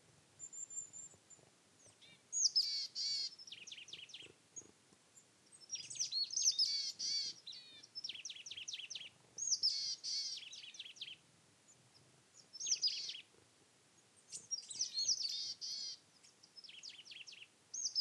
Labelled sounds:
Boreal Chickadee (Poecile hudsonicus)
- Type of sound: call